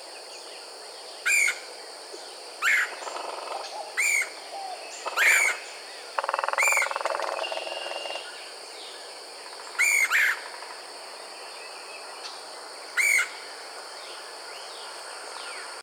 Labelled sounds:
Red-headed Woodpecker (Melanerpes erythrocephalus)